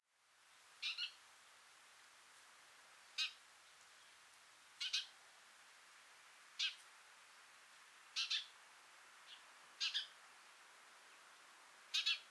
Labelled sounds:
House Sparrow (Passer domesticus)
- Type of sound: call, song
- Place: Santiago (near Tavira), Tavira, Faro, Portugal
- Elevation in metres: 10
- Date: 2019-09-19 10:46